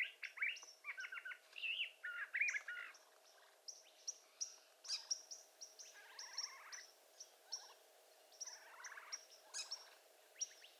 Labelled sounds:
Curve-billed Thrasher (Toxostoma curvirostre)